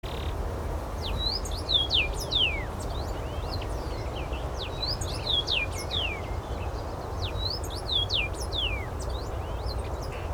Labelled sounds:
Common Rosefinch (Carpodacus erythrinus)
- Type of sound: song
- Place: Botanicheskiy sad (near Cheboksary), Gorod Cheboksary, Chuvashia, Russian Federation
- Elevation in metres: 170
- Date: 2020-06-08 08:00